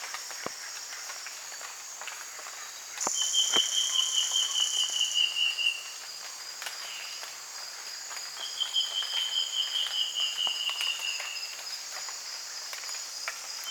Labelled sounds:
Black-faced Antbird (Myrmoborus myotherinus)
- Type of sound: call
- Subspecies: elegans
- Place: Pañacocha (near El Retiro), Shushufindi, Sucumbíos, Ecuador
- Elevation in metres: 220
- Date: 2023-06-28 08:30